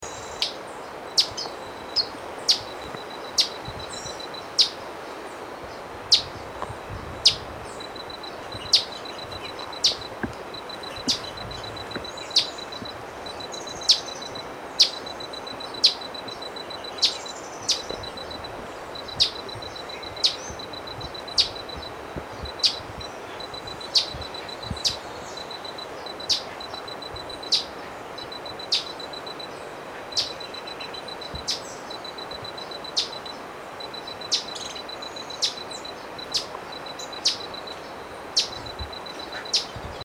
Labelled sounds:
Ruby-crowned Tanager (Tachyphonus coronatus)
- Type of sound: call
- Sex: male
- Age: adult
- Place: Santo Antônio do Pinhal, São Paulo, Brazil
- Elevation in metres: 1100
- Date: 2020-05-14 07:00